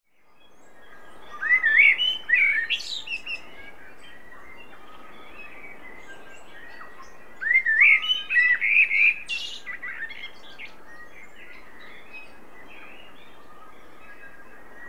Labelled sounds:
Common Blackbird (Turdus merula)
- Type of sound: song
- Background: Tui (Prosthemadera novaeseelandiae)
- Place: Pilgrims Cottage, Oban, Southland District, Southland, New Zealand
- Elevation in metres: 20
- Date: 2016-12-20 04:50
- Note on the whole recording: Blackbird singing in a garden at dawn, well before sunrise Recording Equipment: Sennheiser ME 67, Sounddevices 702